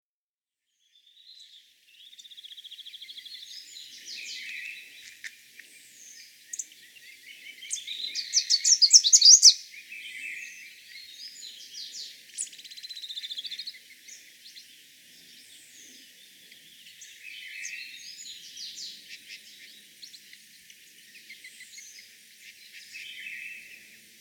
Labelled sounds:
Chestnut-capped Warbler (Basileuterus delattrii)
- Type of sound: call, song
- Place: Mana Dulce, Cundinamarca, Colombia
- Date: 2010-01-05 08:20